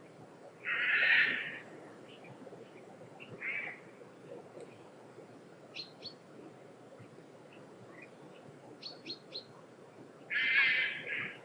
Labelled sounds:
Eurasian Jay (Garrulus glandarius)
- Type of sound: alarm call